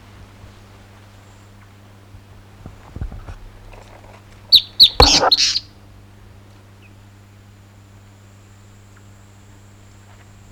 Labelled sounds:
Streak-headed Antbird (Drymophila striaticeps)
- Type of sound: call
- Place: Bellavista Research Station, Mindo, Ecuador
- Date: 2002-10-02 09:45